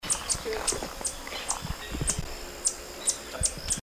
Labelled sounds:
Green-breasted Mango (Anthracothorax prevostii)
- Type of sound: call
- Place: La Ensenada, Costa Rica
- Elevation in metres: 10
- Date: 2014-01-16 10:00